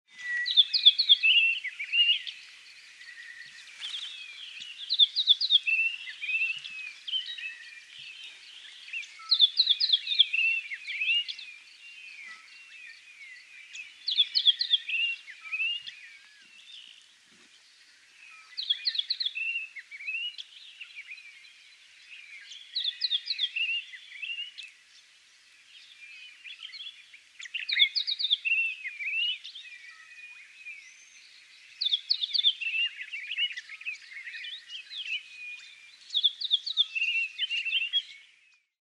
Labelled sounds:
White-browed Scrub Robin (Cercotrichas leucophrys)